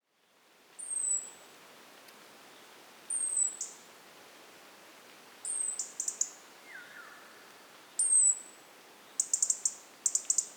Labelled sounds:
European Robin (Erithacus rubecula)
- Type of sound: alarm call
- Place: Białowieża Forest (near Stare Masiewo), Hajnówka County, Podlaskie Voivodeship, Poland
- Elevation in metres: 170
- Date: 2021-07-24 13:20